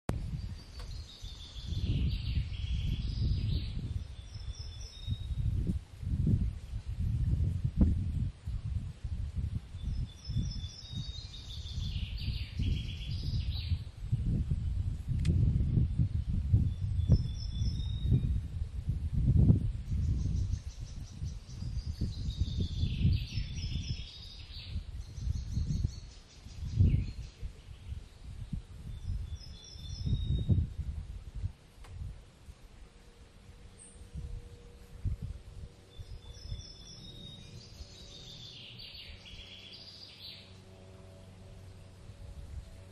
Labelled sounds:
Ortolan Bunting (Emberiza hortulana)
- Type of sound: song
- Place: Opava, Opava, Moravskoslezský kraj, Czech Republic
- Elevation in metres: 260
- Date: 2018-05-26 13:30